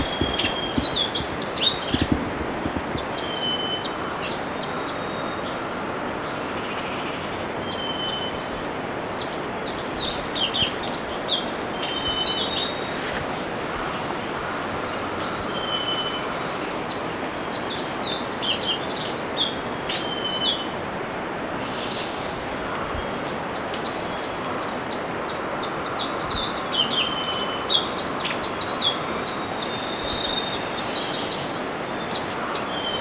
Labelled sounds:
Indigo Flycatcher (Eumyias indigo)
- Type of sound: subsong
- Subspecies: indigo
- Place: Gunung Gede National Park, Java, Indonesia
- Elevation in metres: 1500
- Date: 1996-04-06